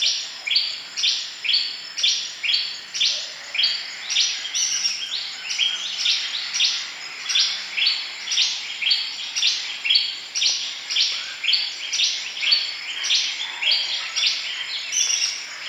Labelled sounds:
Dusky Myzomela (Myzomela obscura)
- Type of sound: song